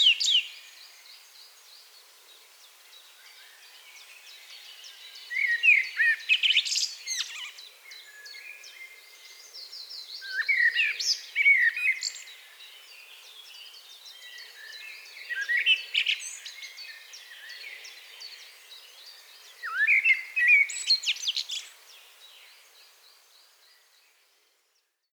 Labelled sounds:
Common Blackbird (Turdus merula)
- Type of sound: song